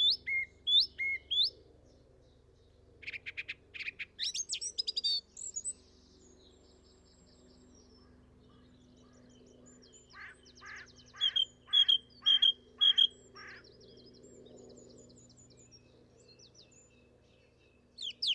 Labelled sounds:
Song Thrush (Turdus philomelos)